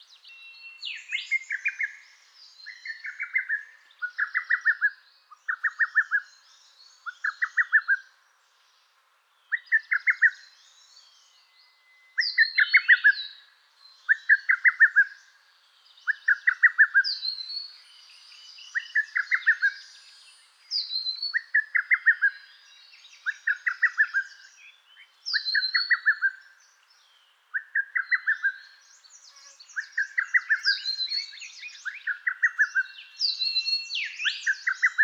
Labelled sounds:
Lesser Cuckoo (Cuculus poliocephalus)
- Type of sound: song